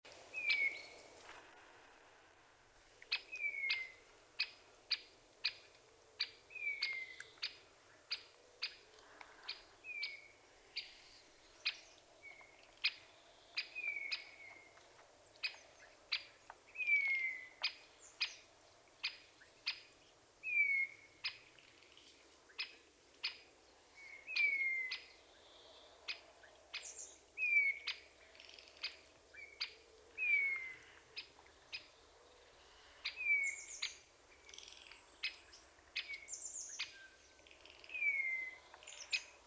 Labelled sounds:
Eurasian Bullfinch (Pyrrhula pyrrhula)
- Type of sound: song
- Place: Helgøya, Ringsaker, Hedmark, Norway
- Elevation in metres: 280
- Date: 2023-04-04 11:25